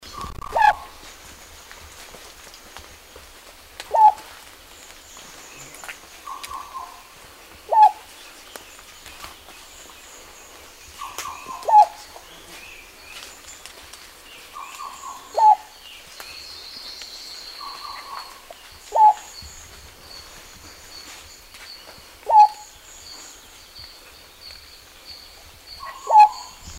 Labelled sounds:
Rufous-headed Ground Roller (Atelornis crossleyi)
- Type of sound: song
- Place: Ranomafana National Park, Fianarantsoa, Madagascar
- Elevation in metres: 1100
- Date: 2013-11-06 07:30